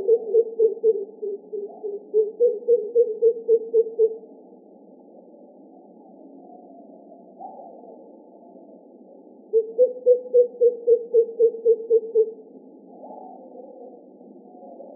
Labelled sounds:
Greater Coucal (Centropus sinensis)